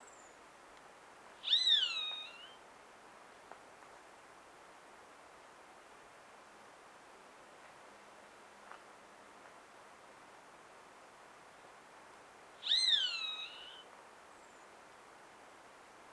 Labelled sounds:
Roadside Hawk (Rupornis magnirostris)
- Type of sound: call
- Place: Apaya, Satipo Province, Junin, Peru
- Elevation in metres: 2600
- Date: 2018-03-08 09:30